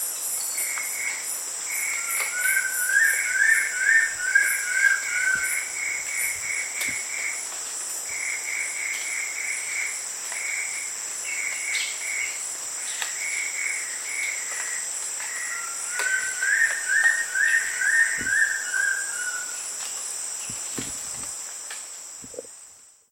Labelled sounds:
Fasciated Antshrike (Cymbilaimus lineatus)
- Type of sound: song